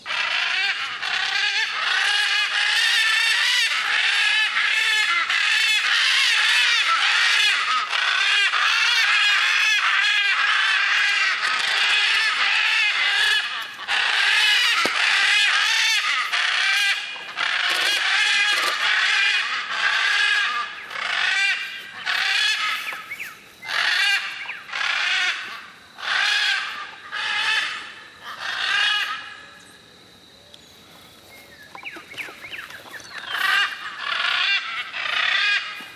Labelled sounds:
Blue-and-yellow Macaw (Ara ararauna)
- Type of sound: alarm call, flight call
- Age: adult
- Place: Caturaí-Goiás Rio dos peixes, Brazil
- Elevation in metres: 700
- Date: 2023-05-09 7:28
- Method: in the hand